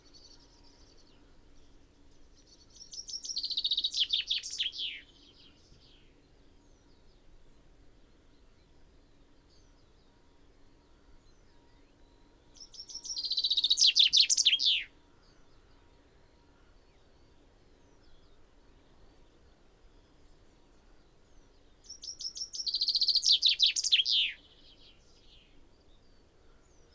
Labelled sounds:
Common Chaffinch (Fringilla coelebs)
- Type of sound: song
- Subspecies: coelebs
- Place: Ryedale District (near Helperthorpe), North Yorkshire, England, United Kingdom
- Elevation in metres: 90
- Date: 2021-06-10 07:59